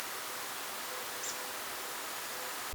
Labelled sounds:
Tree Pipit (Anthus trivialis)
- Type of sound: flight call, nocturnal call
- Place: Tarnos, Landes, Nouvelle-Aquitaine, France
- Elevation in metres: 40
- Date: 2018-09-01 02:00
- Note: Permanent night recording. Peri-urban context to 5km from the Atlantic coastal, close to the Pyrenees mountains (good place for migration). filter : Amplify